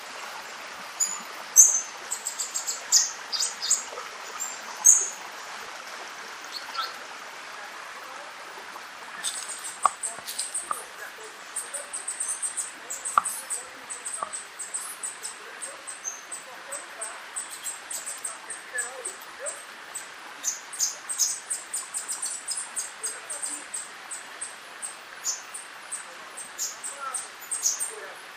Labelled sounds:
Golden-crowned Warbler (Basileuterus culicivorus)
- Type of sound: call
- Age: adult
- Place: Pirenópolis, Goiás, Sítio lavrinhas, Brazil
- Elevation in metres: 1100
- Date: 2021-12-27 11:43